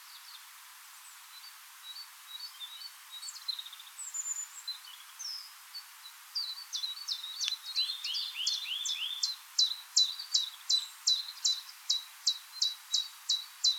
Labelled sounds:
Common Chiffchaff (Phylloscopus collybita)